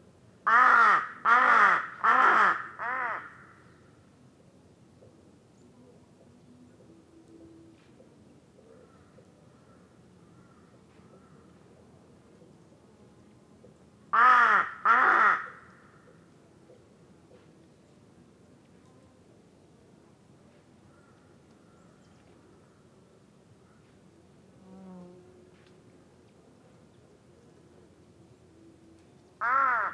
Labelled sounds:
Large-billed Crow (Corvus macrorhynchos)
- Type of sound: call